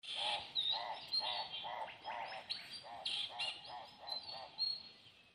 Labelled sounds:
Hartlaub's Turaco (Tauraco hartlaubi)
- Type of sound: call
- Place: Magamba, west usambara, Tanzania
- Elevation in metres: 1700
- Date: 2022-11-12 17:18